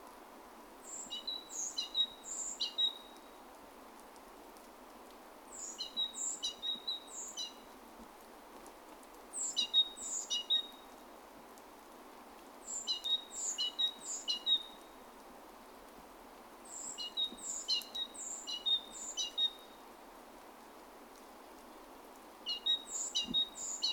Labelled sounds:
Great Tit (Parus major)
- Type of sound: song
- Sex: male
- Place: Sirgumetsa, Luunja Parish, Tartu maakond, Estonia
- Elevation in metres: 60
- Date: 2020-02-08 10:30
- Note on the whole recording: High-pass filter 200 Hz to reduce recorder handling noise